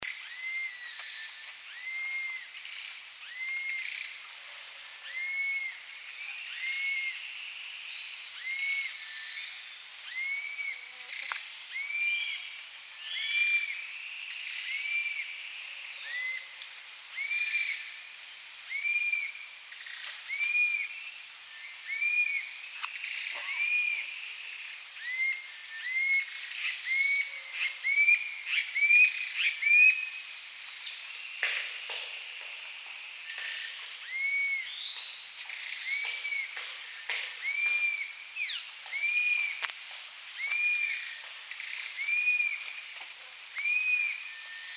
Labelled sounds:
Purplish Jacamar (Galbula chalcothorax)
- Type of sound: call
- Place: Sacha Lodge, Sucumbios, Ecuador
- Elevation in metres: 250
- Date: 2009-02-24 11:15
- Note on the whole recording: Response to whistled imitation from an unseen bird about 18m up in mid-story of humid transitional forest